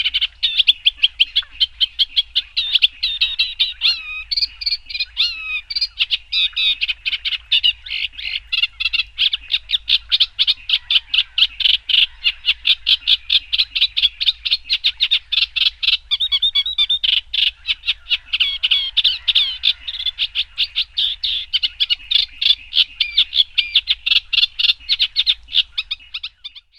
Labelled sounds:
Eurasian Reed Warbler (Acrocephalus scirpaceus)
- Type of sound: song